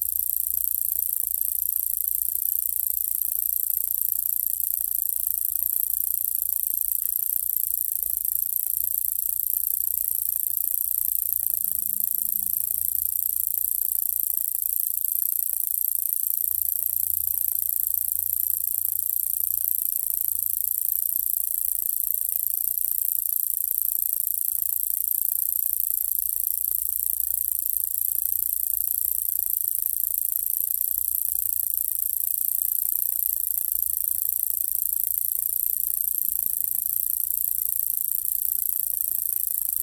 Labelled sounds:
Heath Bushcricket (Gampsocleis glabra)
- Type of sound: calling song